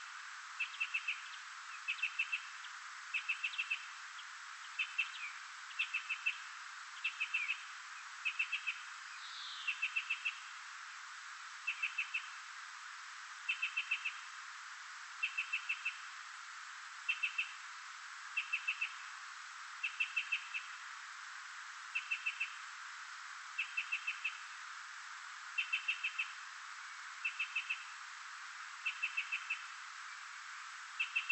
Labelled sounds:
Red Crossbill (Loxia curvirostra)
- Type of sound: call